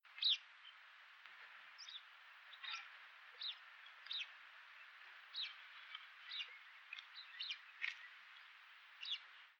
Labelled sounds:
Richard's Pipit (Anthus richardi)
- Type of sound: call
- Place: Mas Chauvet / ISTRES, France
- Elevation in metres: 30
- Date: 2019-03-02 13:30